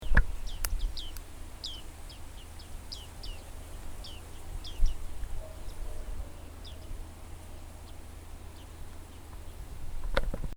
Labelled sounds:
Bearded Reedling (Panurus biarmicus)
- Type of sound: call
- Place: Great Britain (near Dunwich), Suffolk, England, United Kingdom
- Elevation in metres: 0
- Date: 2019-11-13 08:00
- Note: Calls from birds in reedbed